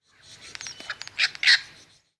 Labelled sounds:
Little Wattlebird (Anthochaera chrysoptera)
- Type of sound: call
- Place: Barren Grounds, New South Wales, Australia
- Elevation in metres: 600
- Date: 2013-11-24 10:30